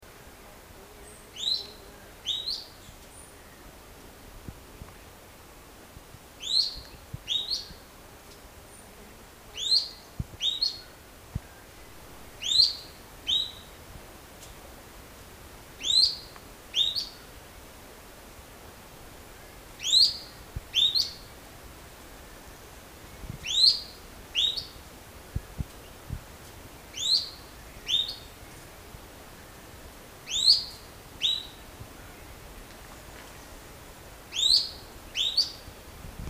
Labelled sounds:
Grey-bellied Spinetail (Synallaxis cinerascens)
- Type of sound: song
- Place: Caraça Sanctuary Private Reserve, Catas Altas, Minas Gerais, Brazil
- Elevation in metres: 1300
- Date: 2015-08-09 15:30